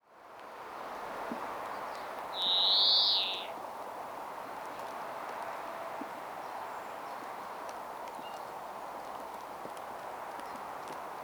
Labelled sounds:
European Greenfinch (Chloris chloris)
- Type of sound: song
- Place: Tartu, Tartu City, Tartu maakond, Estonia
- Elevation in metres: 70
- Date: 2023-03-03 11:00